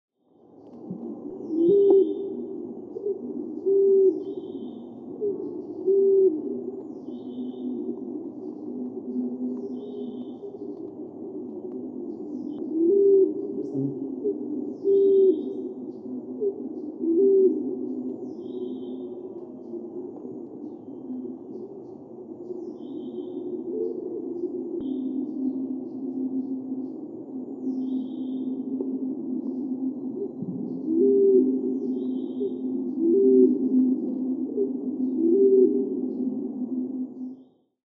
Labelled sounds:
Scaled Pigeon (Patagioenas speciosa)
- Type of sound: song
- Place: AM Suriname Zanderij, Airport area
- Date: 2014-03-14